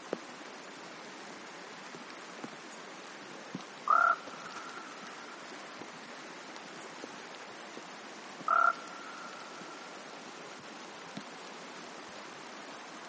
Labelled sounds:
Northern Raven (Corvus corax)
- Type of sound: call